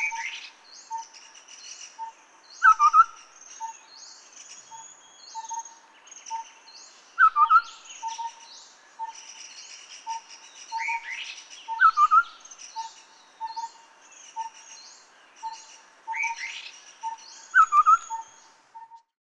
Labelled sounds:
Streak-breasted Scimitar Babbler (Pomatorhinus ruficollis)